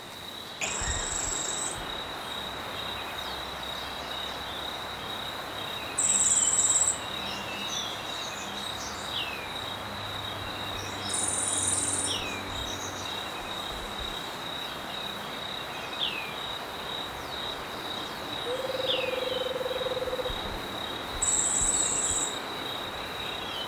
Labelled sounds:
Yellow-faced Grassquit (Tiaris olivaceus)
- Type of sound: song
- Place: Alto Bonito, Cañón del río Barbas, Vereda Cruces, Filandia, Quindío, Colombia
- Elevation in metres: 1850
- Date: 2009-03-14 06:20